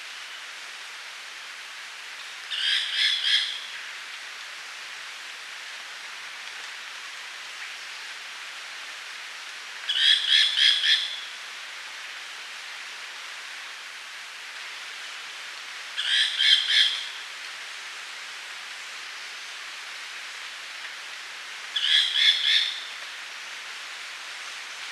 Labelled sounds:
Pernambuco Foliage-gleaner (Automolus lammi)
- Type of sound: song